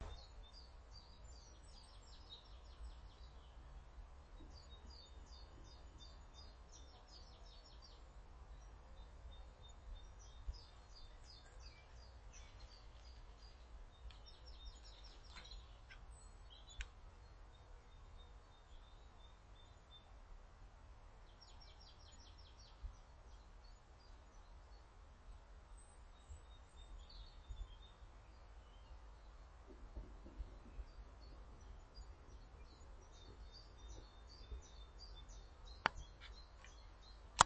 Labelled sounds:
Common Chiffchaff (Phylloscopus collybita)
- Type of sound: song
- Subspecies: collybita
- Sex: male
- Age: adult
- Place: Gmina Kęty (near Kęty), Powiat oświęcimski, Małopolskie, Poland
- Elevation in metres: 280
- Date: 2021-04-01 16:47